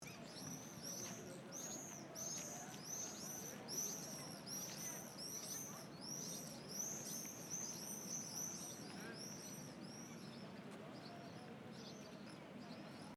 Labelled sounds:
Common Swift (Apus apus)
- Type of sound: flight call
- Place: Brugata (near Oslo), Oslo kommune, Oslo, Norway
- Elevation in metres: 10
- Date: 2019-06-26 13:00